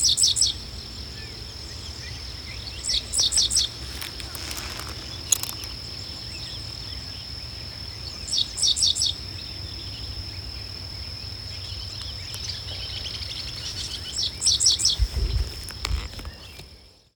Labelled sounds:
Dickcissel (Spiza americana)
- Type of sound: song